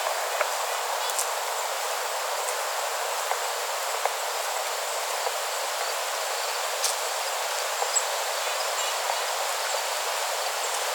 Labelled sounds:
Red-breasted Nuthatch (Sitta canadensis)
- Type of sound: call
- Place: Matawan, Middlesex County, New Jersey, United States
- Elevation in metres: 30
- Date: 2020-08-28 09:00
- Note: Pine Forest